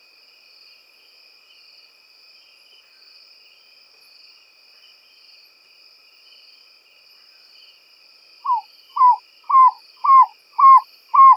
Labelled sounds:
African Barred Owlet (Glaucidium capense)
- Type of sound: song